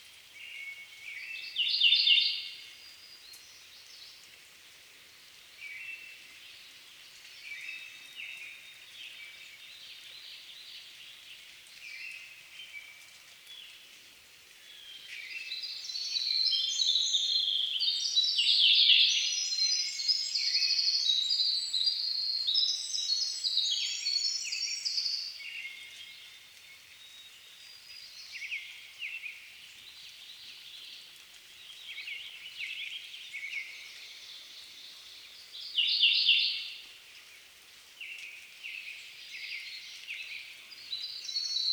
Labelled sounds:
Mourning Warbler (Geothlypis philadelphia)
- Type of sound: song